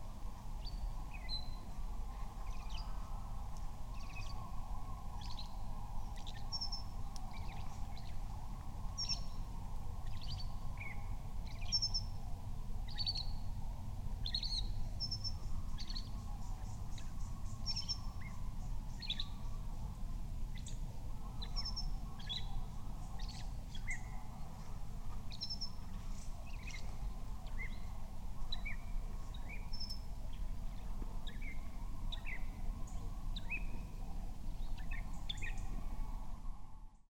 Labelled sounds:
Great Grey Shrike (Lanius excubitor)